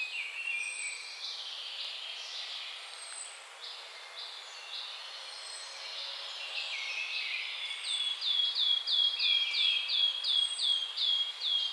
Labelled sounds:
Wood Warbler (Phylloscopus sibilatrix)
- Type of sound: song